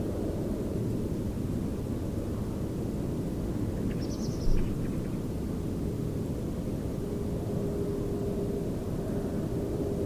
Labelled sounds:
Common Blackbird (Turdus merula)
- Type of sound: alarm call
- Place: Roosendaal, Roosendaal, Noord-Brabant, Netherlands
- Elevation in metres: 10
- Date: 2020-08-14 21:38